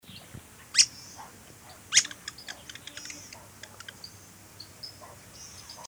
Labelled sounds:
Necklaced Spinetail (Synallaxis stictothorax)
- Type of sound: call
- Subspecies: stictothorax
- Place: Guayas: 3 km E Punta Blanca, Ecuador
- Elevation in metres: 20
- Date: 1993-04-23 17:30